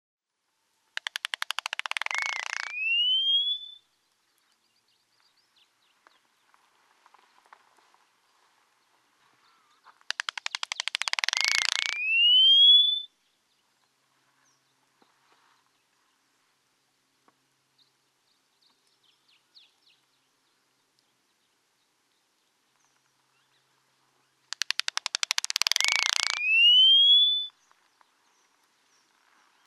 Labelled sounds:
Cape Clapper Lark (Mirafra apiata)
- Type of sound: song
- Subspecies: apiata
- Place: Den Berg, Clanwilliam, Western Cape, South Africa
- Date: 2017-09-23 09:30
- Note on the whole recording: Flight song